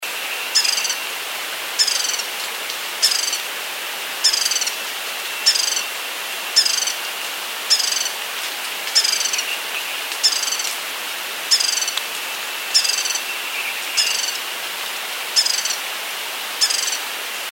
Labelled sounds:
Brazilian Ruby (Clytolaema rubricauda)
- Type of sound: song
- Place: Itatiaia NP, RJ, Brazil
- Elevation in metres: 1700
- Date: 2005-05-22 10:30